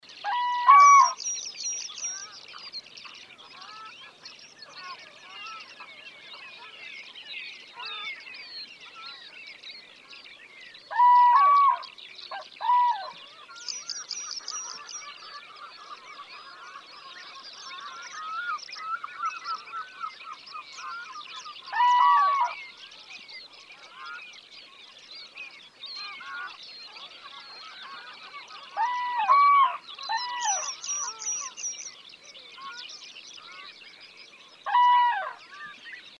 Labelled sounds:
Common Crane (Grus grus)
- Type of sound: call
- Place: Terkhiin Tsagaan Nuur, Mongolia
- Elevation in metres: 2100
- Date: 2013-06-09 07:03